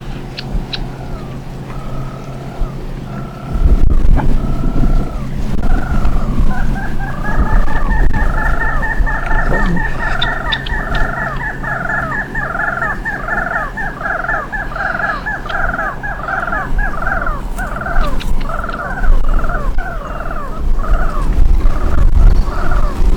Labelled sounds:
Ash-throated Crake (Mustelirallus albicollis)
- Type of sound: duet, song
- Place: Sucumbios, Ecuador
- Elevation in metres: 240
- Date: 2014-12-10 14:00
- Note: The second record/site for Ash-throated Crake in Ecuador. This pair was found with Roger Ahlman, along the road just north of Tipishca, after having trawled for the species with playback. Previously in Ecuador only know from Sacha Lodge, Lagarto Cocha (a recent discovery by Randy Vickers et al.)